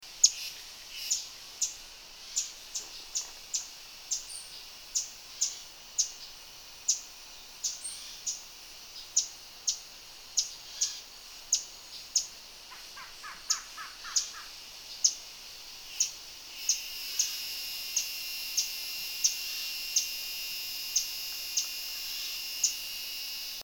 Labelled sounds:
Worm-eating Warbler (Helmitheros vermivorum)
- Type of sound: call
- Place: Estación Biológica Las Cruces, San Vito de Coto Brus, Puntarenas, Costa Rica
- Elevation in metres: 1300
- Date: 2011-02-08 09:10